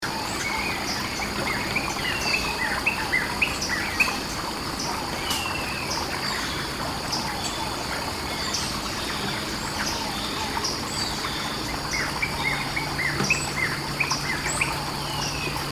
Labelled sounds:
Veracruz Wren (Campylorhynchus rufinucha)
- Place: Comala, Comala, Colima, Mexico
- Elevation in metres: 650
- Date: 2022-03-21 09:00